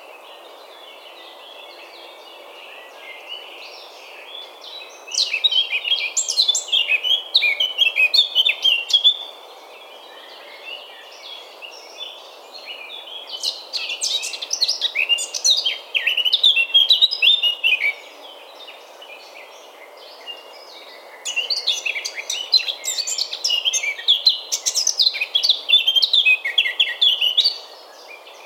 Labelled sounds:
Eurasian Blackcap (Sylvia atricapilla)
- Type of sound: song